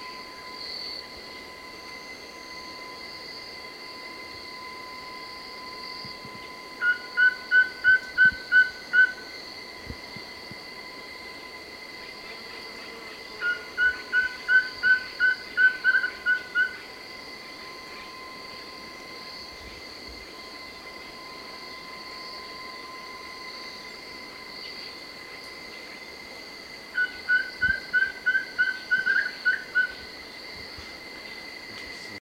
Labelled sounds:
Wing-barred Piprites (Piprites chloris)
- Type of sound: song